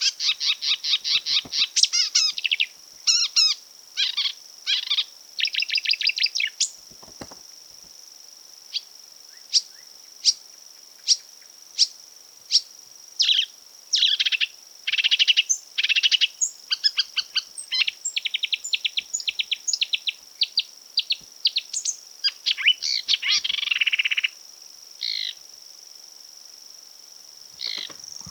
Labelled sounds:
Marsh Warbler (Acrocephalus palustris)
- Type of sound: song